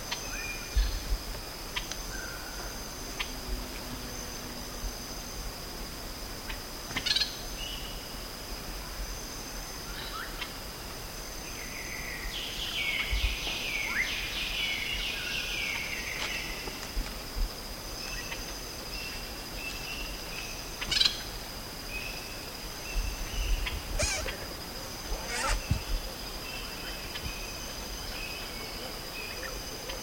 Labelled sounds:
Buru Golden Bulbul (Hypsipetes mysticalis)
- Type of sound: song